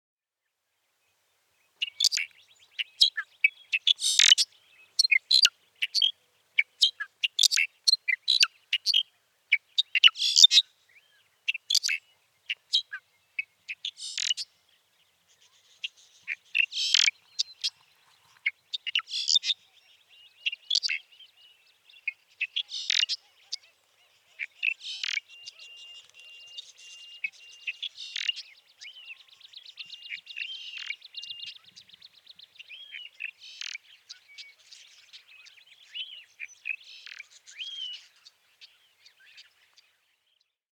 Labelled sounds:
Brown Songlark (Cincloramphus cruralis)
- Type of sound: song
- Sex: male
- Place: Paroo Darling National Park, New South Wales, Australia
- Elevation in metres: 120
- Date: 2020-09-02 08:30